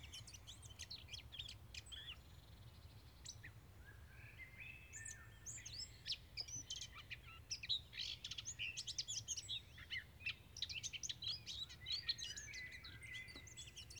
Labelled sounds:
Eurasian Blackcap (Sylvia atricapilla)